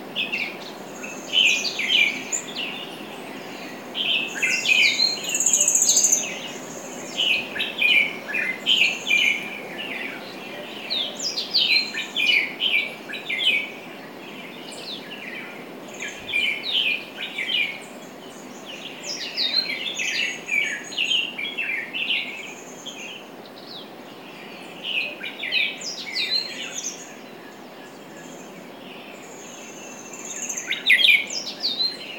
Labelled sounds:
Yellow-fronted Canary (Crithagra mozambica)